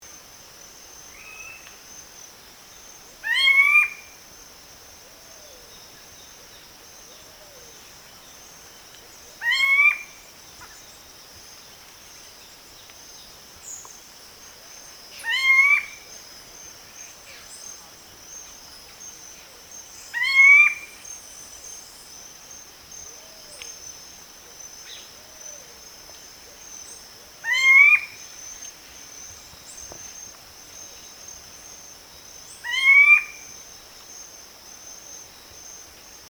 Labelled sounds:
Ecuadorian Thrush (Turdus maculirostris)
- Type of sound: call
- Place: Colibri Trail, Rio Ayampe Reserve, Manabí Province, Ecuador
- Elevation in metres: 30
- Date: 2017-12-08 17:30
- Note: From mid story of dry forest, about 30ft away